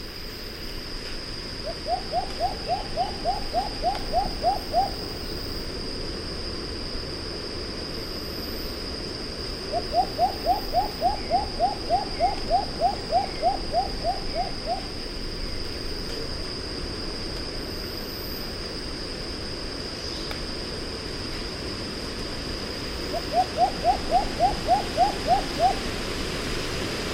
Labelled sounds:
Amboyna Cuckoo-Dove (Macropygia amboinensis)
- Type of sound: song
- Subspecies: keyensis
- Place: Kei Besar, Kabupaten Maluku Tenggara, Maluku, Indonesia
- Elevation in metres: 360
- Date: 2017-08-16 06:30